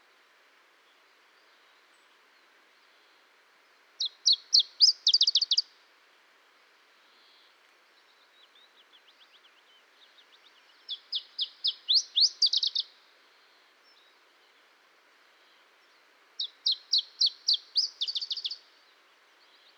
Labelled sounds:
Iberian Chiffchaff (Phylloscopus ibericus)
- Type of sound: song